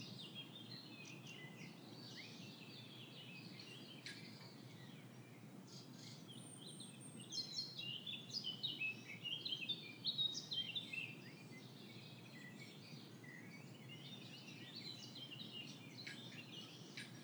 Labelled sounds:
Eurasian Blackcap (Sylvia atricapilla)